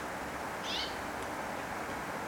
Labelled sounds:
Brambling (Fringilla montifringilla)
- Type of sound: nocturnal flight call
- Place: Dunkerque, Nord, Hauts-de-France, France
- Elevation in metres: 10
- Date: 2021-10-16 04:26